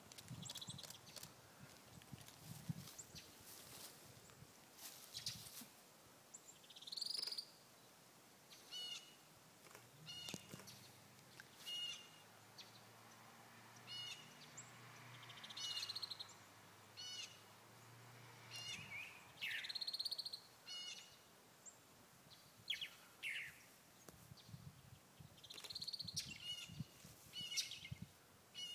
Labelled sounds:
Tropical Kingbird (Tyrannus melancholicus)
- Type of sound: call, song
- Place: Caddo Lake, Mooringsport, Louisiana, Caddo Par, United States
- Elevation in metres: 60
- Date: 2012-12-02 10:00
- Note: Original- unedited. Bird perched at ~30' in top of med-sized pecan tree. Suburban/rural. Lake edge, open, grassy. Bird responding to brief playback- which was used to confirm identity of this vagrant Couch's/ Tropical- type, which had been found on a previous date by other observers